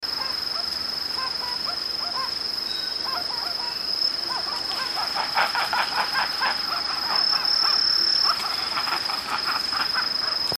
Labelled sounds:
Dusky-legged Guan (Penelope obscura)
- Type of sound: call, song
- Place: Viçosa, Minas Gerais, Brazil
- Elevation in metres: 800
- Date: 2012-07-01 16:30